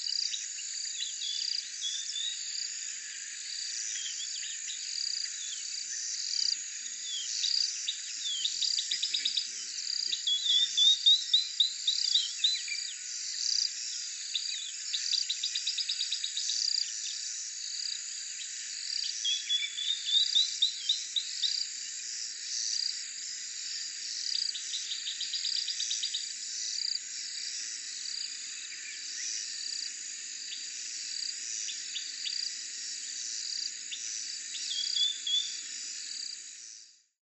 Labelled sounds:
Red-faced Cisticola (Cisticola erythrops)
- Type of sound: song